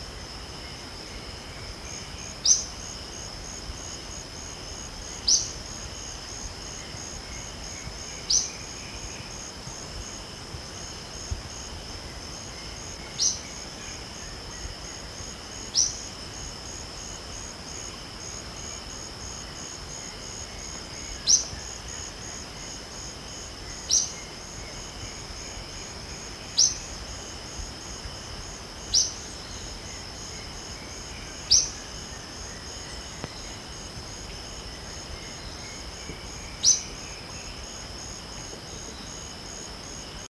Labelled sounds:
Olive-faced Flatbill (Tolmomyias viridiceps)
- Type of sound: call